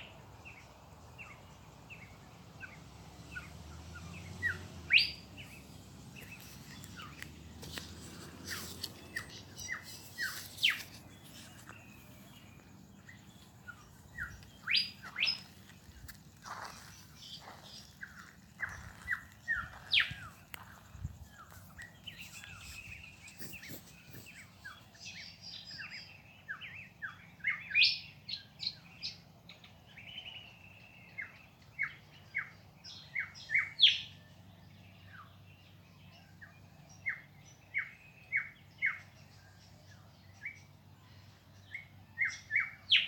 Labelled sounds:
Mangrove Golden Whistler (Pachycephala melanura)
- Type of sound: dawn song